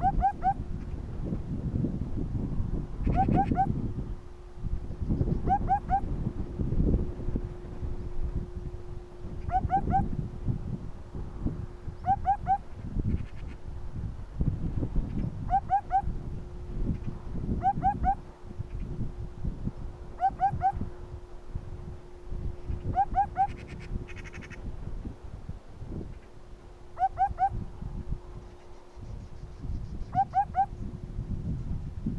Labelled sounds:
Eurasian Hoopoe (Upupa epops)
- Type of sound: call